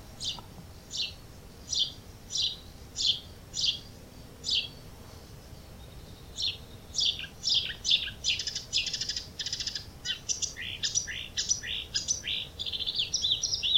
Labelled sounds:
Marsh Warbler (Acrocephalus palustris)
- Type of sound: song